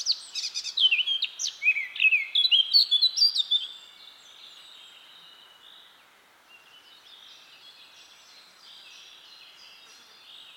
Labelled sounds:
Eurasian Blackcap (Sylvia atricapilla)
- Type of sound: song